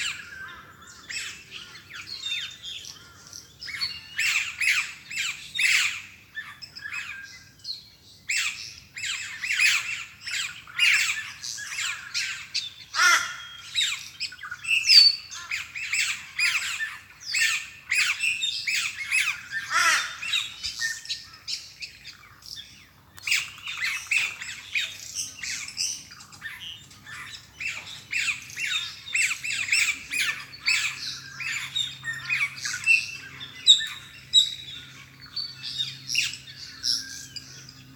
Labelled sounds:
Australasian Figbird (Sphecotheres vieilloti)
- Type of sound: song